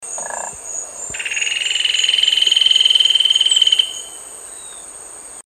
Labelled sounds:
Golden-collared Woodpecker (Veniliornis cassini)
- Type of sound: drumming, song
- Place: Guyana Trail, Bolívar, Venezuela
- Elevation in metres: 170
- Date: 2009-03-24